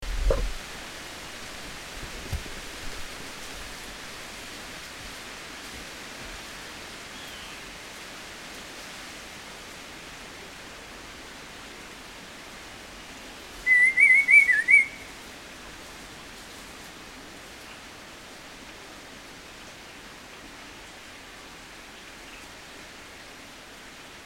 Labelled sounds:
Cachar Wedge-billed Babbler (Stachyris roberti)
- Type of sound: call, song
- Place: Ukhrul, Manipur, India
- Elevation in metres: 1800
- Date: 2015-01-22 11:02
- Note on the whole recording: 2+ birds. no modifications